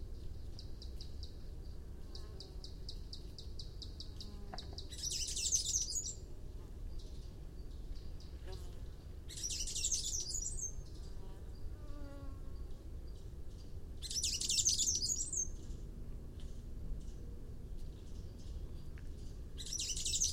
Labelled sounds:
Cinnamon-bellied Flowerpiercer (Diglossa baritula)
- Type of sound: song